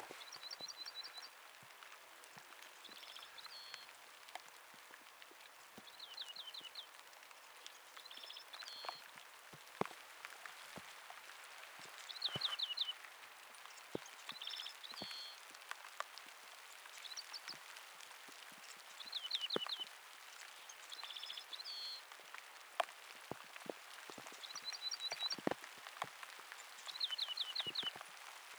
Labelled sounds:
Grass Wren (Cistothorus platensis)
- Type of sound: song
- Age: adult
- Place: Cape Pembroke, East Falkland, United Kingdom
- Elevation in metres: 10
- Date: 2020-12-01 11:00
- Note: Raining during recording